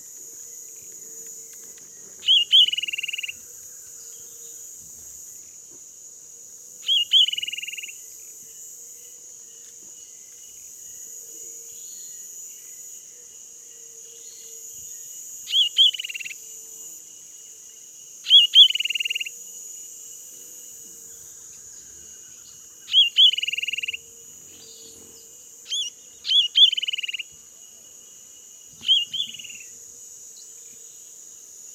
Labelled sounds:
Ashy-headed Greenlet (Hylophilus pectoralis)
- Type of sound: song